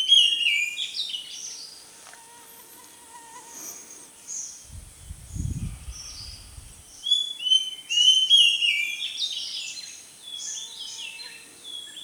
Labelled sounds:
Blue-black Grosbeak (Cyanoloxia cyanoides)
- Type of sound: song